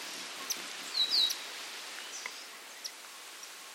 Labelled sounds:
Plain-capped Starthroat (Heliomaster constantii)
- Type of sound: call
- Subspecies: pinicola
- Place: Cañón Cieneguilla, Alamos, Sonora, Mexico
- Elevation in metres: 550
- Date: 2013-12-14 07:30
- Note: Came in to whistled imitation of Ferruginous Pygmy-Owl. Natural intervals